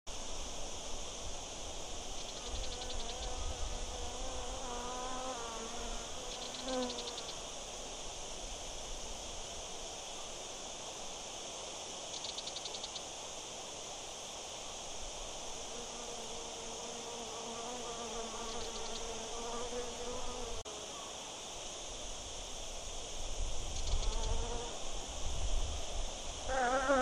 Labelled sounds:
Sardinian Warbler (Curruca melanocephala)
- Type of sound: call
- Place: refugio de la serpiente, estepa, Sevilla, Andalucía, Spain
- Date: 2015-07-17